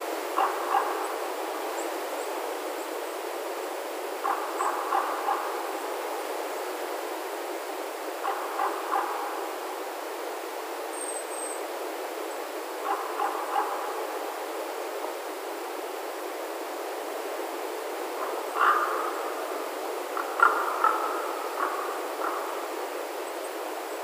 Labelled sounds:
Northern Raven (Corvus corax)
- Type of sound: call
- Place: Siebentischwald, Augsburg, Bavarian Swabia, Bavaria, Germany
- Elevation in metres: 500
- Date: 2015-02-17 12:00
- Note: 'different calls' -- in mixed forest -- sound was trapped -- same bird as XC214869